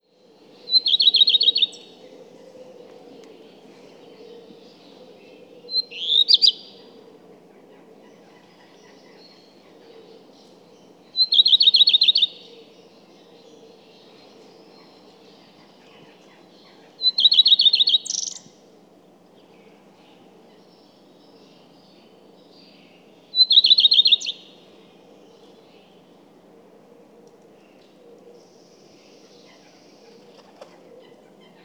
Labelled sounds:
Common Redstart (Phoenicurus phoenicurus)
- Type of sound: mimicry/imitation, song
- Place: Cordes-sur-Ciel, Tarn, Occitanie, France
- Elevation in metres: 280
- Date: 2020-04-30 08:40
- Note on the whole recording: With imitations of Black Redstart, Eurasian Wren and European Crested Tit